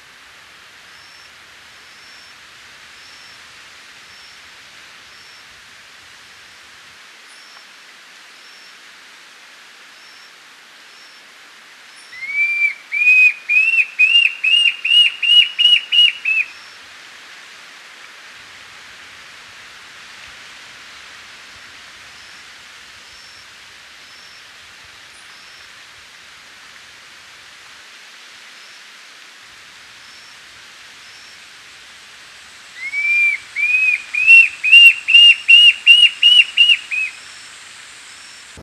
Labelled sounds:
Tufted Antshrike (Mackenziaena severa)
- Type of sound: song